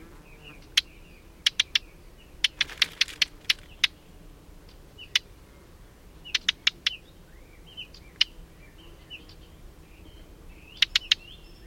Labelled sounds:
Whinchat (Saxicola rubetra)
- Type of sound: alarm call